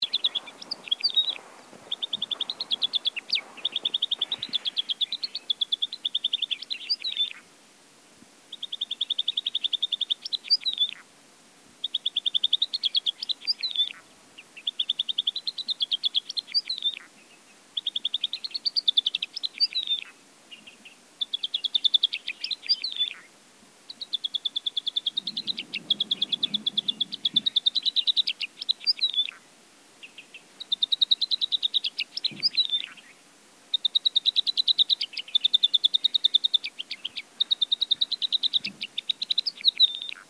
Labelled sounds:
Karoo Lark (Calendulauda albescens)
- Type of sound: song
- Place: Kagga Kamma PNR, Western Cape, South Africa
- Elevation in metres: 1100
- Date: 2017-09-28 07:30
- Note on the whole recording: An excited bird stringing the typical short song sequences into a longer, more continuous warbling series